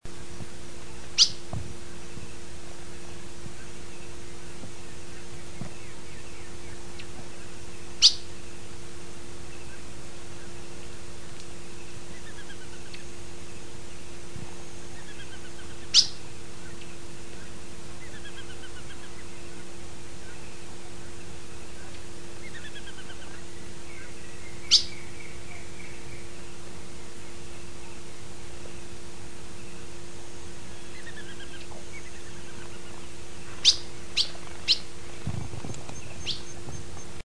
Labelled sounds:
Ultramarine Grosbeak (Cyanoloxia brissonii)
- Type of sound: call
- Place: Araripe National Forest, Crato, Ceará State, Brazil
- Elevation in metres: 750
- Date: 2005-08-18